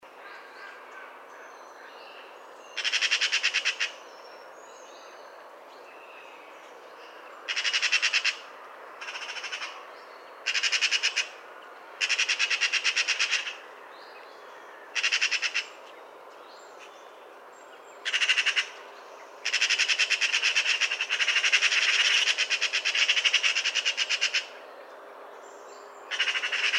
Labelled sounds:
Eurasian Magpie (Pica pica)
- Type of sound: call
- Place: Estany d'Ivars-Vilasana, El Pla d'Urgell, Catalunya, Spain
- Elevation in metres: 240
- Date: 2018-11-10 10:00